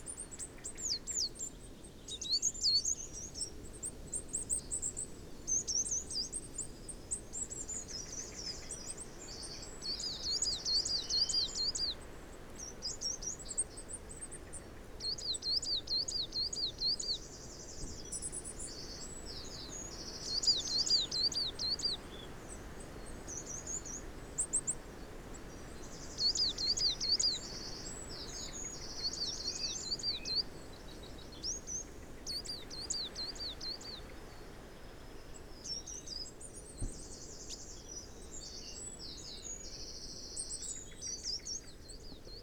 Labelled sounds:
Coal Tit (Periparus ater)
- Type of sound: call, song
- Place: Ryedale District (near West Lutton), North Yorkshire, England, United Kingdom
- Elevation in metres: 90
- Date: 2017-06-23 07:58
- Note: Coal tit song ... call ... not filtered ... parabolic ... background noise ... fledgling present